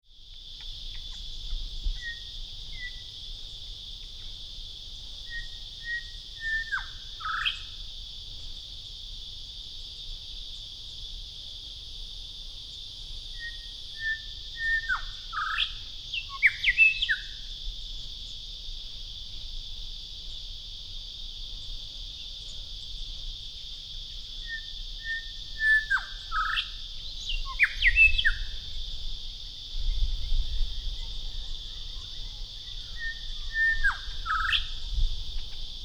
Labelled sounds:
Grey Shrikethrush (Colluricincla harmonica)
- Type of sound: song
- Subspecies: harmonica
- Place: Royal National Park, New South Wales, Australia
- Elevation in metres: 30
- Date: 2016-03-03 12:00